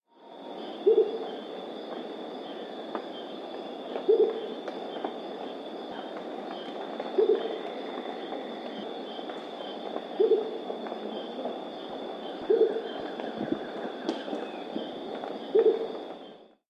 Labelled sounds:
Amazonian Motmot (Momotus momota)
- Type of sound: song
- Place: Pantiacolla Lodge, Madre de Dios, Peru
- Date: 2009-07-28 06:00
- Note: ID certainty 100%. (Archiv. tape 545 side A track 105 seq. A)